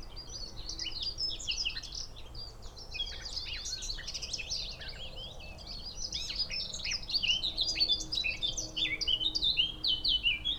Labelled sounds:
Eurasian Blackcap (Sylvia atricapilla)
- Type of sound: song